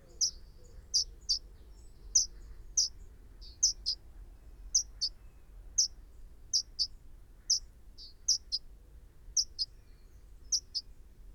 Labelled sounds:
Yellowhammer (Emberiza citrinella)
- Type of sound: call